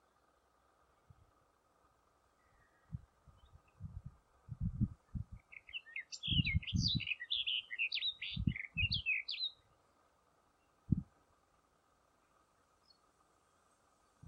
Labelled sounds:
Barred Warbler (Curruca nisoria)
- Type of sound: song